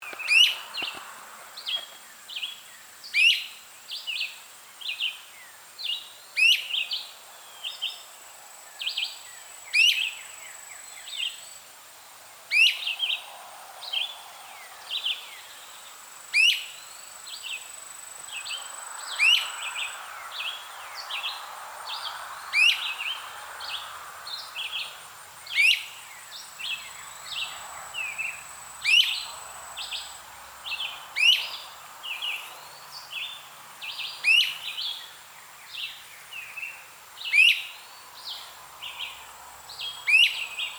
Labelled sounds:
Great Crested Flycatcher (Myiarchus crinitus)
- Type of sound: call
- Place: Tama (near Burlington), Des Moines, Iowa, United States
- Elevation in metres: 220
- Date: 2017-07-24 09:30
- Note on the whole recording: Foraging on forest edge, about 25ft from me